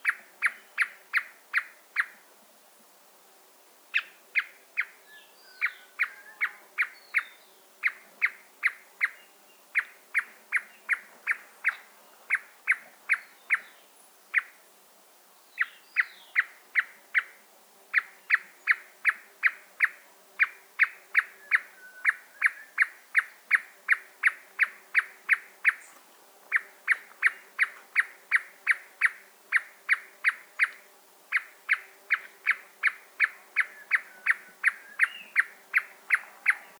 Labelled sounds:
Blackish Tapaculo (Scytalopus latrans)
- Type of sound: call